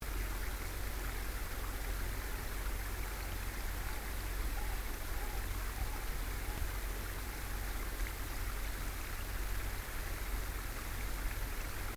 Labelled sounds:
Sandhill Crane (Antigone canadensis)
- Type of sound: call, song
- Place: Wood Buffalo (near Fort McMurray), Division No. 16, Alberta, Canada
- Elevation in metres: 260
- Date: 2014-05-25 22:00
- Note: faint in the background- unk